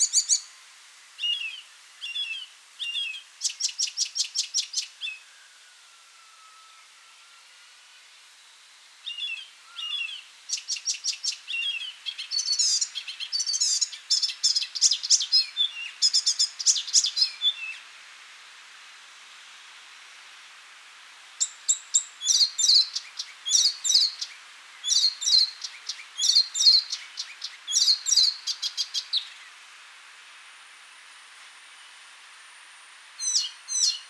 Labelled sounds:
Icterine Warbler (Hippolais icterina)
- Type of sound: song